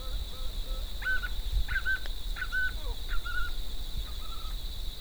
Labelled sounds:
White-eared Puffbird (Nystalus chacuru)
- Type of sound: song
- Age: adult
- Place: Ecoporanga, Espírito Santo, Brazil
- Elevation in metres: 190
- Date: 2022-06-17 07:39